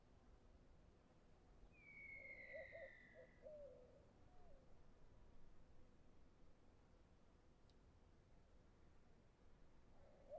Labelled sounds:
Montezuma Quail (Cyrtonyx montezumae)
- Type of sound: song
- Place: Texas (near Fort Davis), Jeff Davis County, Texas, United States
- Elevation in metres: 1500
- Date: 2017-03-14 08:00
- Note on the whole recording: Anyone know what bird makes this falling call? Recorded near Davis Mountain State part near Fort Davis, TX. Thanks